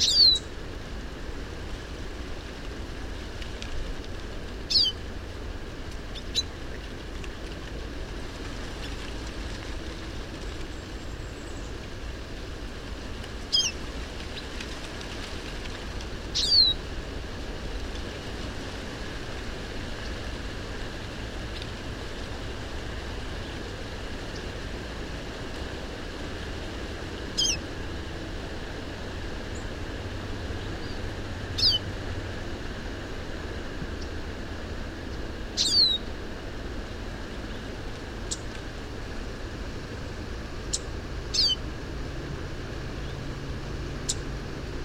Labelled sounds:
Black-headed Siskin (Spinus notatus)
- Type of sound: call